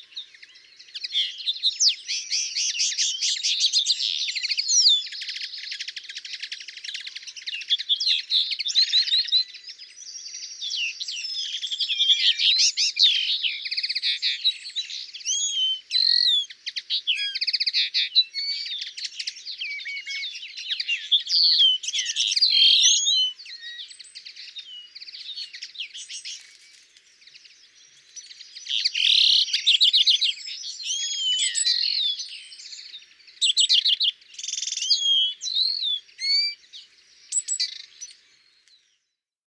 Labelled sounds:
Common Linnet (Linaria cannabina)
- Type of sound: song